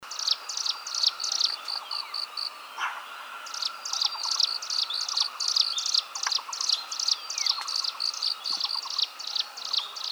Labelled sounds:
Striped Prinia (Prinia striata)
- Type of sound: song
- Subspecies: striata
- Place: Kwanghua (nr Fireflies), Zhuqi Township, Chiayi County, Taiwan
- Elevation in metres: 1200
- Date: 2014-05-02 18:06